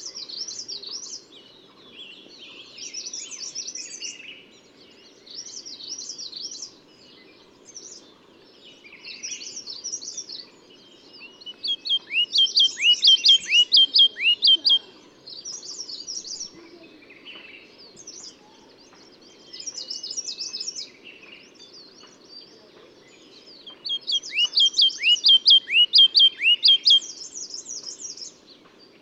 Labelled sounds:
Yellow-cheeked Tit (Machlolophus spilonotus)
- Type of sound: song